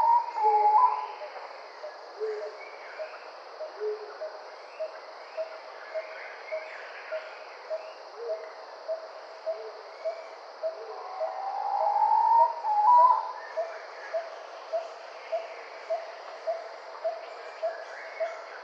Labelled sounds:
Philippine Pitta (Erythropitta erythrogaster)
- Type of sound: song